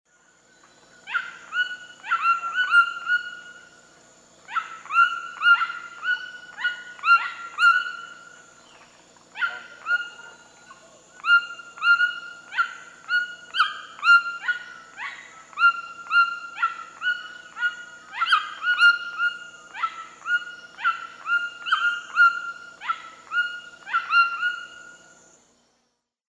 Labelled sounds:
White-throated Toucan (Ramphastos tucanus)
- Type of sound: duet
- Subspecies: cuvieri
- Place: Sucumbíos: 'La Selva Jungle Lodge', n bank Río Napo, Ecuador
- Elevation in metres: 220